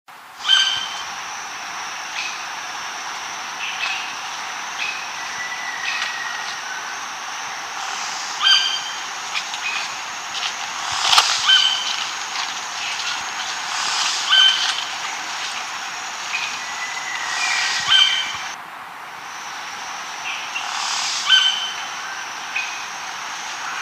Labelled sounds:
Yellow-rumped Cacique (Cacicus cela)
- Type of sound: song
- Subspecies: cela
- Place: Chalalán Lodge, Parque Nacional Madidi, La Paz, Bolivia
- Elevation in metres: 360
- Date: 2011-09-06